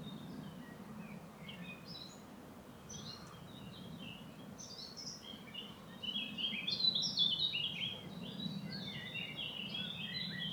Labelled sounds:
Eurasian Blackcap (Sylvia atricapilla)